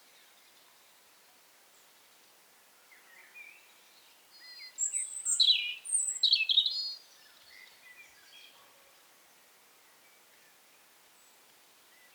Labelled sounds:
European Robin (Erithacus rubecula)
- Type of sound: song